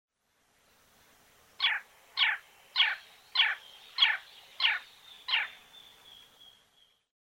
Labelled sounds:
Ash-colored Cuckoo (Coccycua cinerea)
- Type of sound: call
- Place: Reserva Otamendi, Campana, Buenos Aires, Argentina